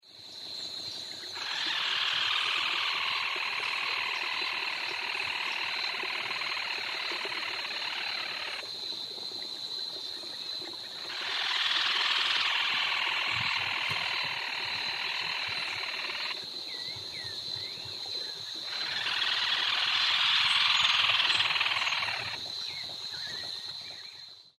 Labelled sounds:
White-throated Crake (Laterallus albigularis)
- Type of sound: song
- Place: Nicaragua Bosawás, Nicaragua
- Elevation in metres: 0